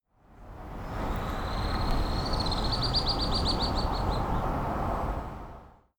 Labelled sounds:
Alpine Swift (Tachymarptis melba)
- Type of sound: flight call
- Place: Turin, Città Metropolitana di Torino, Piemonte, Italy
- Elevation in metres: 240
- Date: 2016-06-28 20:30